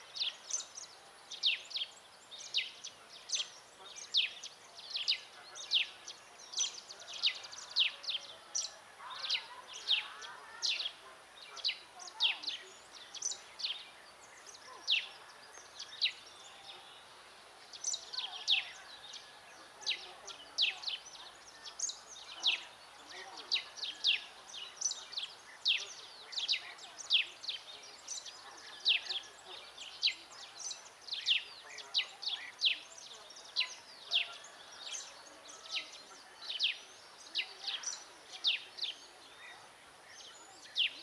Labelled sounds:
Kenya Sparrow (Passer rufocinctus)
- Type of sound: song
- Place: Miotoni Road, Nairobi, Nairobi County, Kenya
- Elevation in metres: 1900
- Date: 2018-04-08 10:30